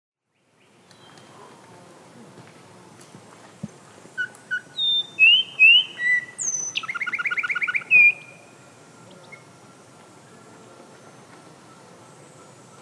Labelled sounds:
Banded Wren (Thryophilus pleurostictus)
- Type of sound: song
- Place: Totolapan, Oaxaca, Mexico
- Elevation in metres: 1100
- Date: 2019-03-13 10:00
- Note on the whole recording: Songs in response to playback from a bird about 1m up in arid deciduous scrub in tropical deciduous canyon